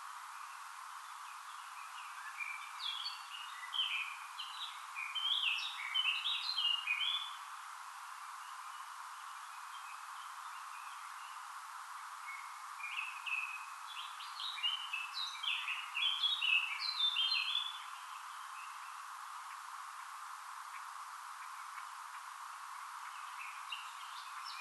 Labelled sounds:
Eurasian Blackcap (Sylvia atricapilla)
- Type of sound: song